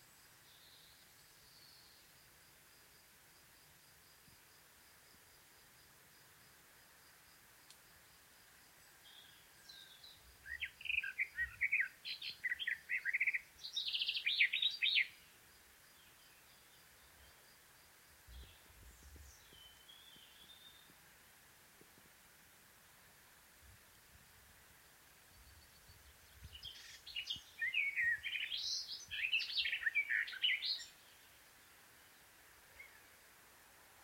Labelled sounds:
Garden Warbler (Sylvia borin)
- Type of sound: song